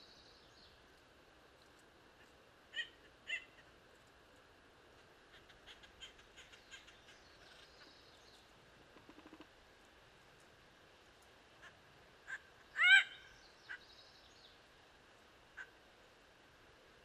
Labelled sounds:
Acorn Woodpecker (Melanerpes formicivorus)